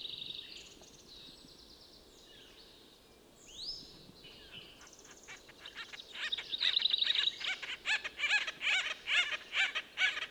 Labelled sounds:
Acorn Woodpecker (Melanerpes formicivorus)